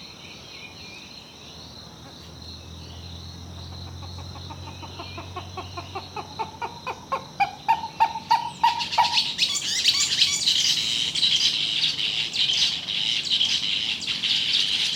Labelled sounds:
Purple-crested Turaco (Gallirex porphyreolophus)
- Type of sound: call